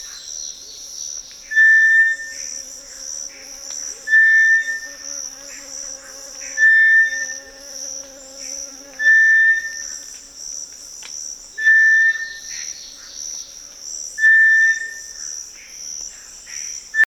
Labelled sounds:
Cinereous Tinamou (Crypturellus cinereus)